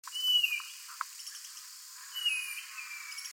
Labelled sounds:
Silver-breasted Broadbill (Serilophus lunatus)
- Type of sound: call
- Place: Kaeng Krachan National Park, Thailand
- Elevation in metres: 300
- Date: 2017-03-14 17:00